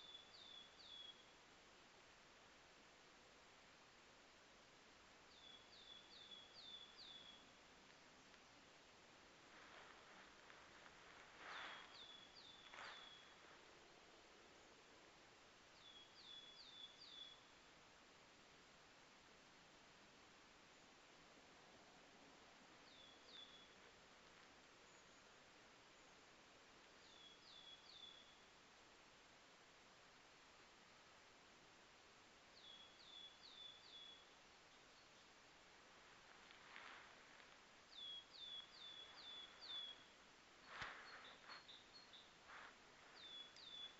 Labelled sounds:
Willow Tit (Poecile montanus)
- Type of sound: song